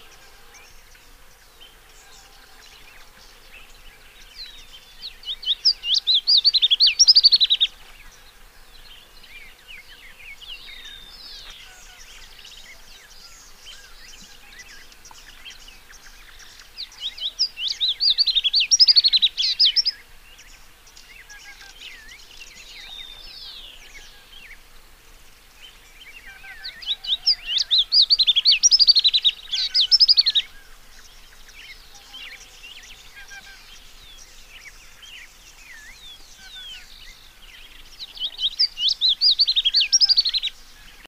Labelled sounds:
Black-lored Yellowthroat (Geothlypis auricularis)
- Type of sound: song